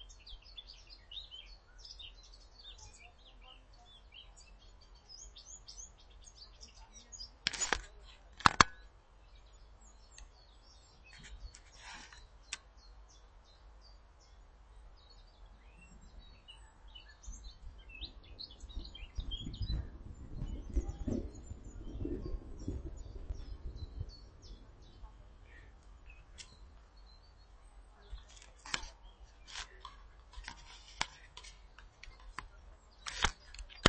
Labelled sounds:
Eurasian Blackcap (Sylvia atricapilla)
- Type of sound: song